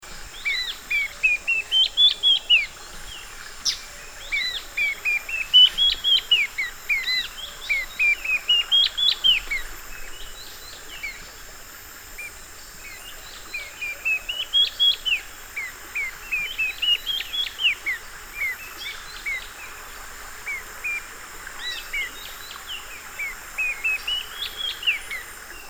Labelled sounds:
Amazonian Streaked Antwren (Myrmotherula multostriata)
- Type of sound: call
- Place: Yasuní Research Station, Parque Nacional Yasuní, Orellana, Ecuador
- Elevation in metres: 250
- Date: 2011-01-11 11:40
- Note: calls from a pair of birds